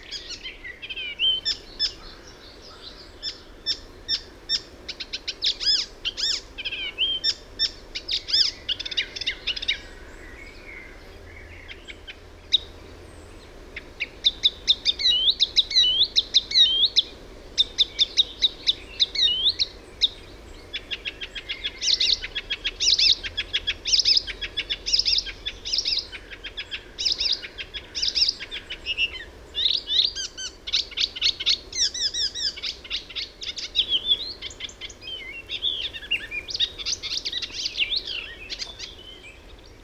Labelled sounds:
Icterine Warbler (Hippolais icterina)
- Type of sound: song